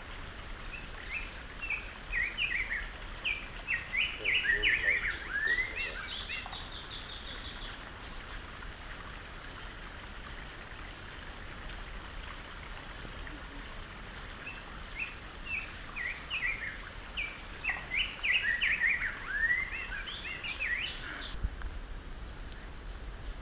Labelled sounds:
Crimson-collared Grosbeak (Rhodothraupis celaeno)